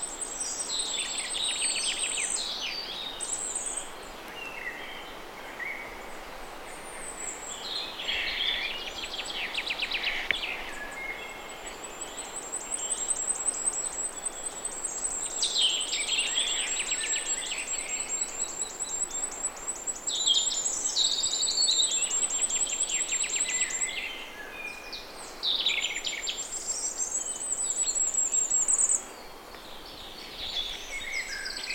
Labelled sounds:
Common Firecrest (Regulus ignicapilla)
- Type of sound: song